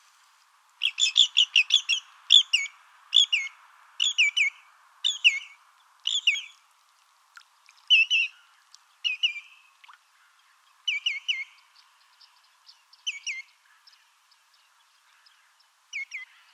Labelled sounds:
Common Greenshank (Tringa nebularia)
- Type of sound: flight call
- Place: Arles, Bouches-du-Rhône, Provence-Alpes-Côte d'Azur, France
- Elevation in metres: 0
- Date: 2019-09-14 09:00